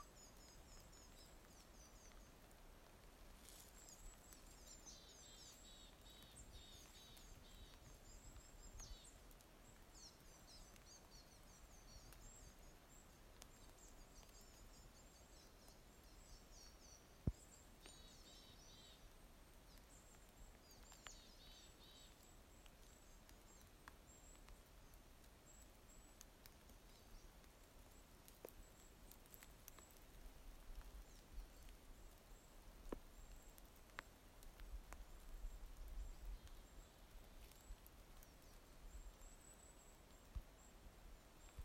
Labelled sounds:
Willow Tit (Poecile montanus)
- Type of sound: call
- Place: Uppsala, Uppsala län, Sweden
- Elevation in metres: 50
- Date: 2019-12-14 09:30